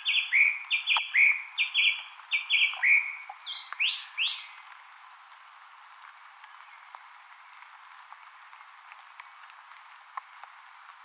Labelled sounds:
Song Thrush (Turdus philomelos)
- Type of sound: song